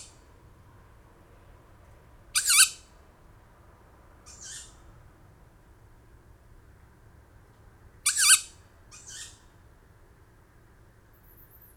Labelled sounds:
Tawny Owl (Strix aluco)
- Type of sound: begging call